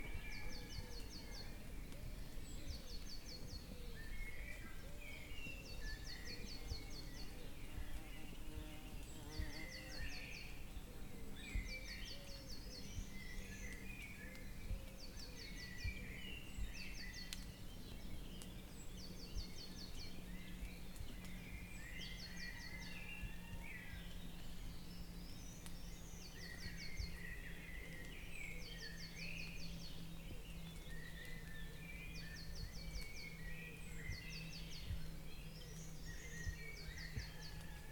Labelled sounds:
Marsh Tit (Poecile palustris)
- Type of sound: song
- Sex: male
- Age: adult
- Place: Arrondissement de Quimper (near Scaër), Finistere, Brittany, France
- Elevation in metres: 180
- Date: 2023-04-28 08:20